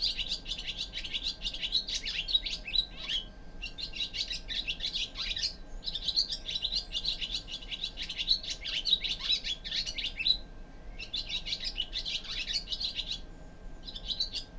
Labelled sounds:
Barn Swallow (Hirundo rustica)
- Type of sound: song